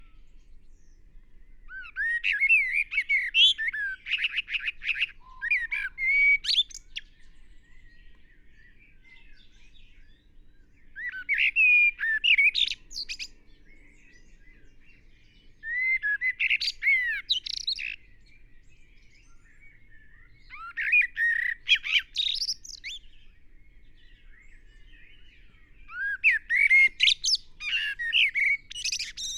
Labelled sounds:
Common Blackbird (Turdus merula)
- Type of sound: song
- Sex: male
- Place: Ryedale District (near Helperthorpe), North Yorkshire, England, United Kingdom
- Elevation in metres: 80
- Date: 2014-04-14 05:14